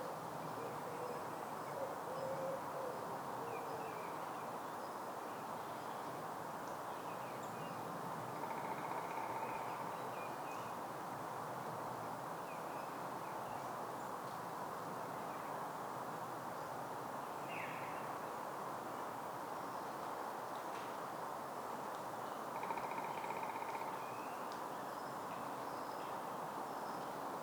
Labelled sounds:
Black Woodpecker (Dryocopus martius)